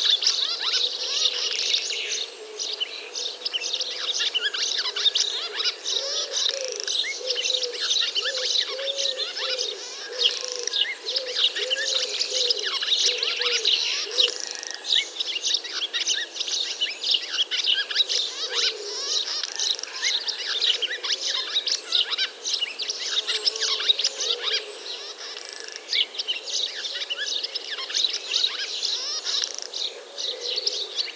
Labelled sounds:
Barn Swallow (Hirundo rustica)
- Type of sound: song